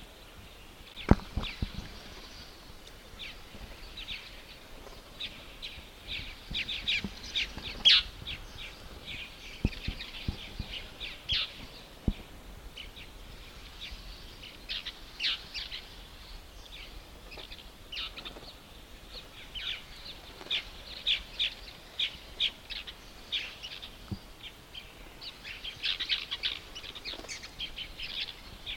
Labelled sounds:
South African Cliff Swallow (Petrochelidon spilodera)
- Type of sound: call